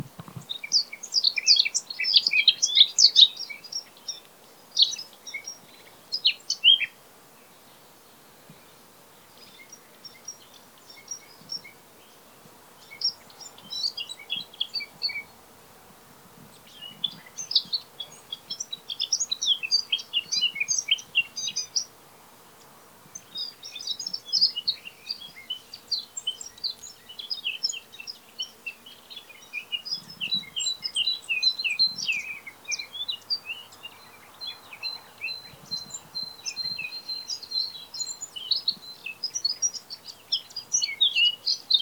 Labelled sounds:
Eurasian Blackcap (Sylvia atricapilla)
- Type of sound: song
- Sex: male
- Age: adult
- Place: Nowy Sącz, Nowy Sącz, Małopolskie, Poland
- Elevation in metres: 360
- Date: 2021-04-11 10:00